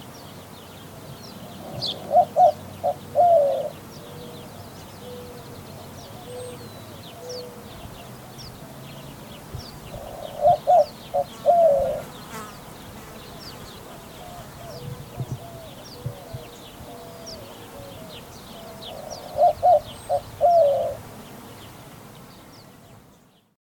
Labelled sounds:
White-winged Dove (Zenaida asiatica)
- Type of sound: song